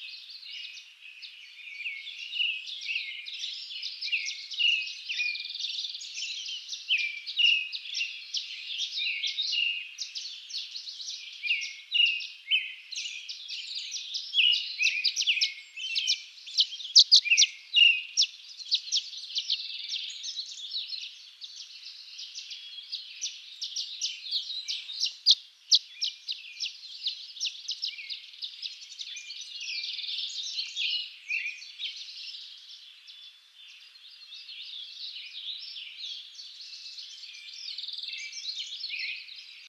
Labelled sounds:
Violet-green Swallow (Tachycineta thalassina)
- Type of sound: flight call